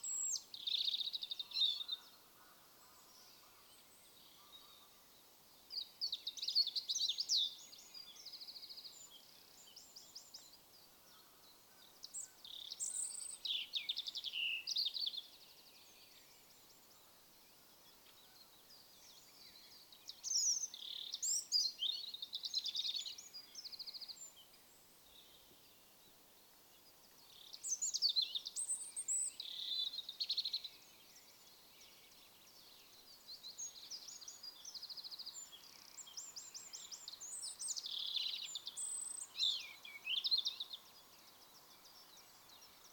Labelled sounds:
European Robin (Erithacus rubecula)
- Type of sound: song